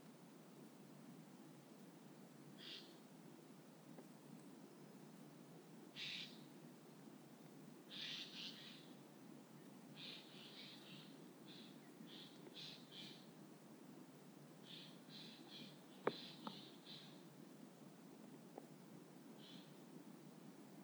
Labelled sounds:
Eurasian Jay (Garrulus glandarius)
- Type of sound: call
- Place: Bobingen / Schwettinger -in Bayern, Germany
- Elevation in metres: 516
- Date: 2020-11-01